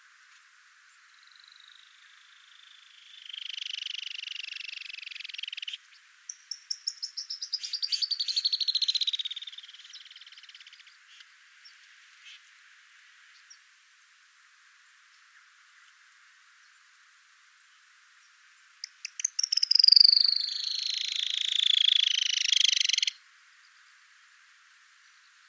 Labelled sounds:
Pale-tailed Canastero (Asthenes huancavelicae)
- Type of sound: song
- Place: Pueblo Libre, Peru
- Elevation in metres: 2400
- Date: 2015-06-13 14:30